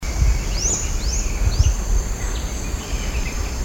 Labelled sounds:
Rufous-tailed Stipplethroat (Epinecrophylla erythrura)
- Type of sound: song
- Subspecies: erythrura
- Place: Orellana: 'Maxus' road km 37 (27 km SSE Pompeya), Ecuador
- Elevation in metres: 250
- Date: 1994-10-31